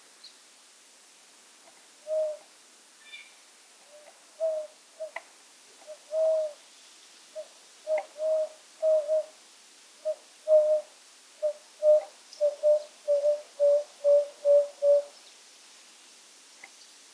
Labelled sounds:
Blue-spotted Wood Dove (Turtur afer)
- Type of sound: song
- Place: Coagri, Quinhámel, Biombo, Guinea-Bissau
- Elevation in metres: 10
- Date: 2019-03-12 16:00
- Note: Editing: High-pass filter, some amplification, noise reduction